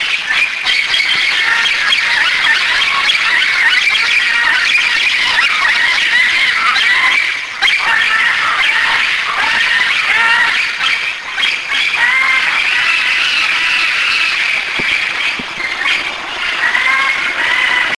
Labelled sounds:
Orange-winged Amazon (Amazona amazonica)
- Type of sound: song
- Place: Azulita road to Cano Sancudo, Venezuela
- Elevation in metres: 800